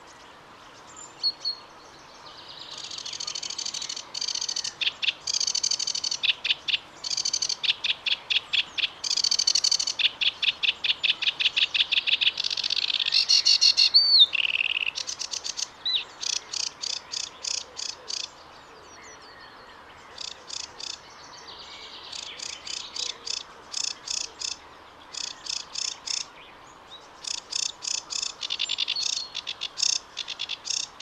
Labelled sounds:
Sedge Warbler (Acrocephalus schoenobaenus)